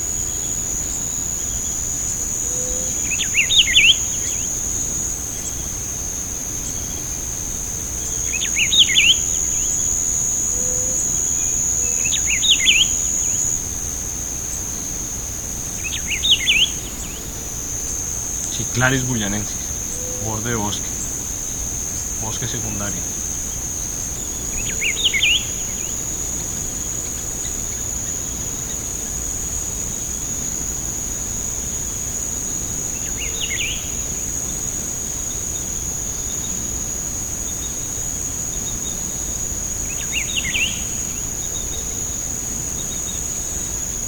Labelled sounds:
Rufous-browed Peppershrike (Cyclarhis gujanensis)